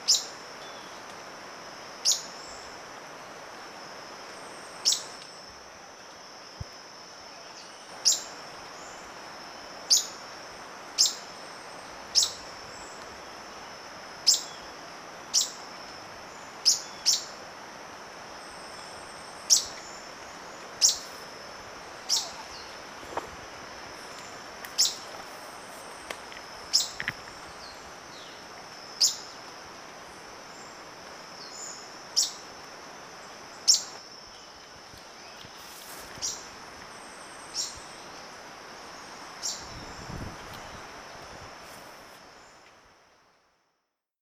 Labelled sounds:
Tawny-throated Leaftosser (Sclerurus mexicanus)
- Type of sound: call